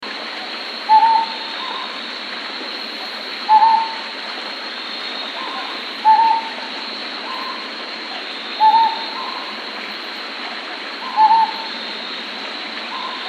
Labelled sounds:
Ryukyu Scops Owl (Otus elegans)
- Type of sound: song
- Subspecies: elegans
- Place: Oku area, Kunigami, Okinawa Prefecture, Japan
- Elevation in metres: 190
- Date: 2013-06-13 20:25
- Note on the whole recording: At least two different individuals calling on this track. Same birds as on XC156124